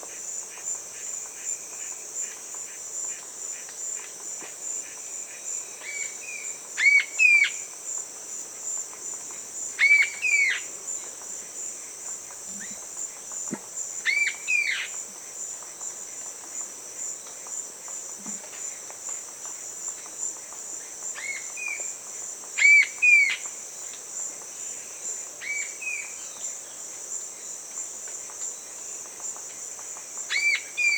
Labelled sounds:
Peruvian Warbling Antbird (Hypocnemis peruviana)
- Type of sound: call